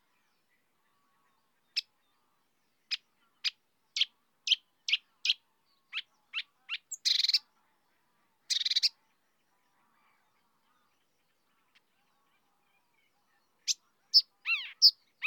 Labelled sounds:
Marsh Warbler (Acrocephalus palustris)
- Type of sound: song